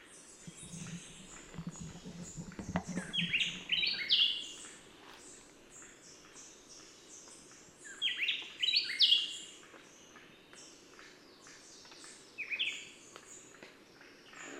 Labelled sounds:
Horned Guan (Oreophasis derbianus)